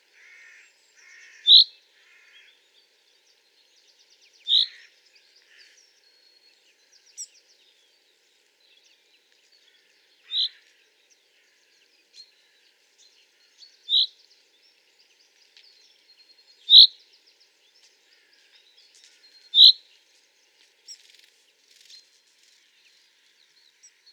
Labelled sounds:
Common Chaffinch (Fringilla coelebs)